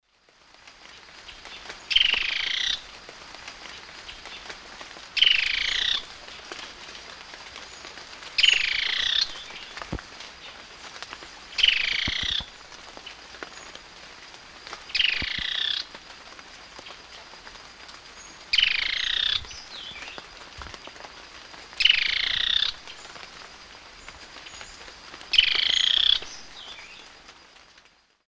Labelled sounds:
Grey-headed Antbird (Ampelornis griseiceps)
- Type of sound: song
- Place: Loja: El Limo, Ecuador
- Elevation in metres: 1000